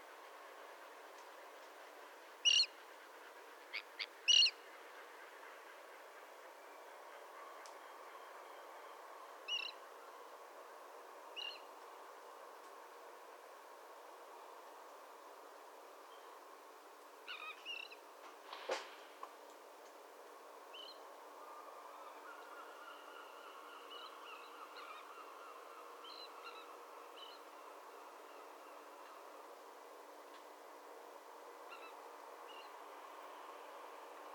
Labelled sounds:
Sandwich Tern (Thalasseus sandvicensis)
- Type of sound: nocturnal flight call